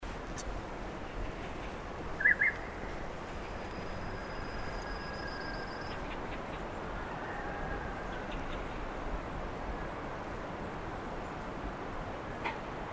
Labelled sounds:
Black-streaked Scimitar Babbler (Erythrogenys gravivox)
- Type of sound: song
- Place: Shuangdi Village, Jincheng, Shanxi, China
- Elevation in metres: 1100
- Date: 2021-02-13 07:30